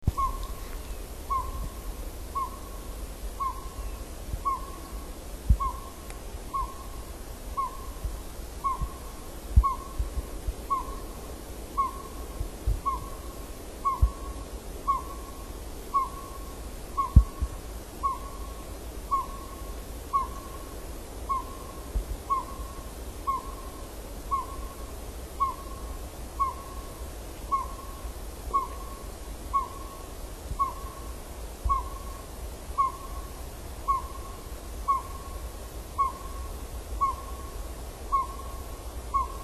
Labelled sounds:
Northern Pygmy Owl (Glaucidium californicum)
- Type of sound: song
- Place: Bear Trap Canyon, San Mateo Mountains, Socorro County, New Mexico, United States
- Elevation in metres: 2600
- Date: 2015-05-02 20:00